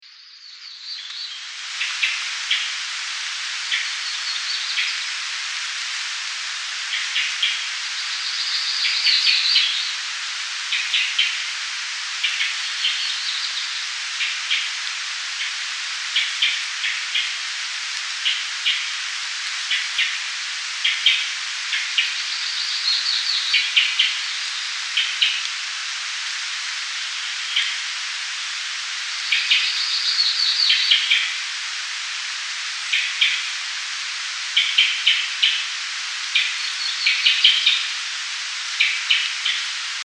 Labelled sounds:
Hermit Thrush (Catharus guttatus)
- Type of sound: call
- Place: Graveyard Meadows, Madera County, California, United States
- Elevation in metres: 2100
- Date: 2016-06-15 20:20
- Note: This bird was calling at dusk from just inside the forest perimeter at Graveyard Meadows. Recorded with a telescoping shotgun mic through an iPhone. The audio has been run through an equalizer to remove white noise, a noise reduction filter, and the gain has been increased